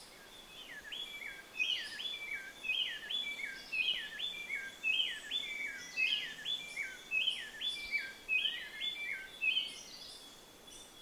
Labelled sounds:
Stripe-breasted Wren (Cantorchilus thoracicus)
- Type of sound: song
- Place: TCU Research Station, Costa Rica
- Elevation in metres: 800
- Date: 2011-03-19 05:45
- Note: same bird as 93313, different song type